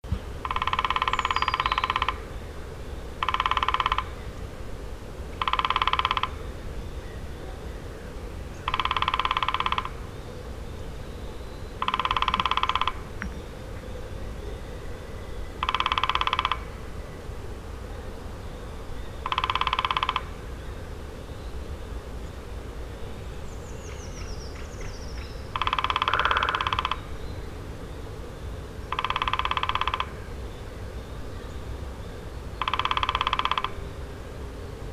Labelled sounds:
Lesser Spotted Woodpecker (Dryobates minor)
- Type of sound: drumming
- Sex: male
- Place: Łomianki (near Gmina Łomianki), Warsaw West County, Masovian Voivodeship, Poland
- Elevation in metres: 80
- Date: 2013-04-10 13:00